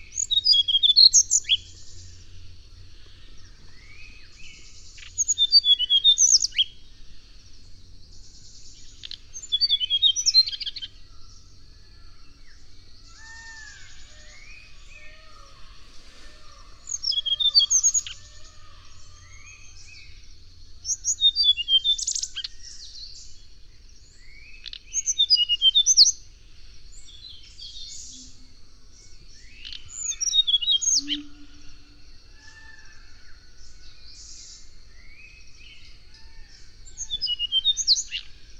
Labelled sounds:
Tickell's Blue Flycatcher (Cyornis tickelliae)
- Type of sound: song